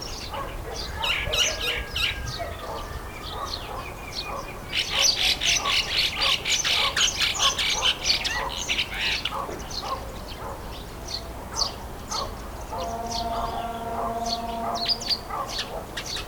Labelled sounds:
Daurian Starling (Agropsar sturninus)